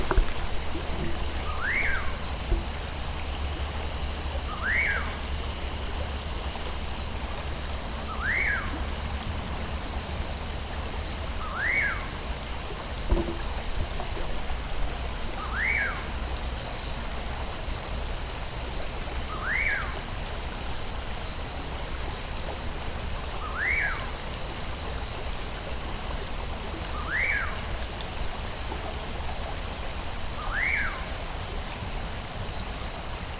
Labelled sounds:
Pauraque (Nyctidromus albicollis)
- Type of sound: song
- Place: Villavicencio, Meta, Colombia
- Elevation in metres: 440
- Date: 2016-10-12 20:00
- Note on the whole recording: A different individual different from XC389662 heard into a palm oil plantation. Recording distance was 5 meters